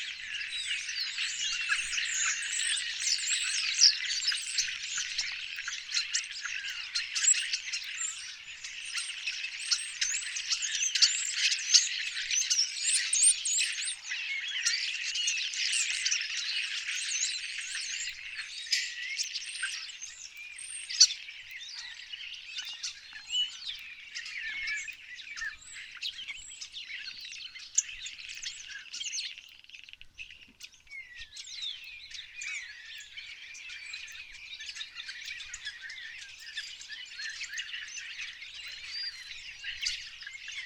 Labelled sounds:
Common Starling (Sturnus vulgaris)